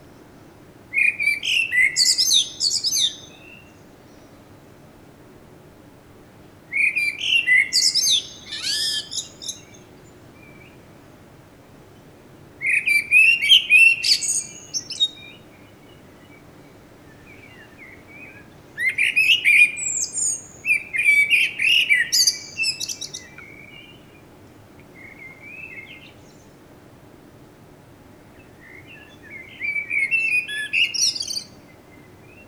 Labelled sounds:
Common Blackbird (Turdus merula)
- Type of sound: song
- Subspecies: cabrerae
- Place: VidaMar Resort Hotel, Funchal, Madeira, Portugal
- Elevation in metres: 40
- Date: 2023-04-15 06:30
- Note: Two birds singing before dawn